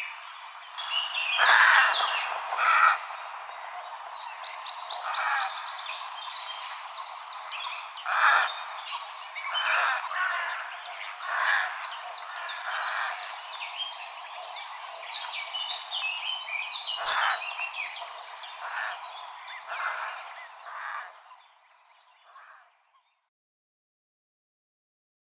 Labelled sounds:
Grey Heron (Ardea cinerea)
- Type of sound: call